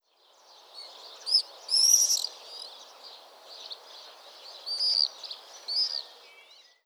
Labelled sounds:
Common Swift (Apus apus)
- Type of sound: flight call
- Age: adult
- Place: Valencia de Don Juan (near Matadeón de los Oteros), León, Castilla y León, Spain
- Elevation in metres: 850
- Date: 2023-06-17 11:45